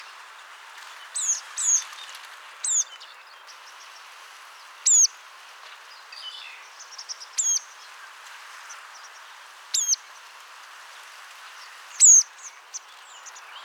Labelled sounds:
Red-throated Pipit (Anthus cervinus)
- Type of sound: flight call
- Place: Long Valley, New Territories, Hong Kong, China
- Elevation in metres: 10
- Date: 2020-12-01 08:00
- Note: Normalised, 24dB HP filter at 1kHz. Flushed in area of wet and dry agriculture